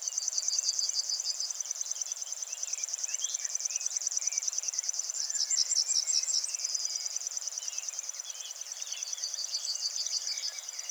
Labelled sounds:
River Warbler (Locustella fluviatilis)
- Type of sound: song